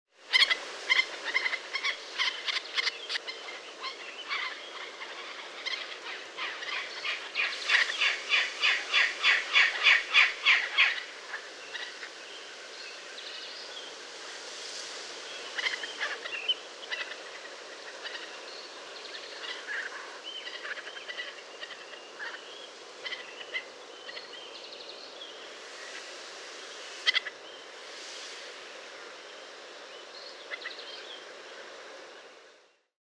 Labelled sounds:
Chimango Caracara (Milvago chimango)
- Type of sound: call
- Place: PN Puyehue-Aguas Calientes, X Región, Chile
- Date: 2018-12-03 12:30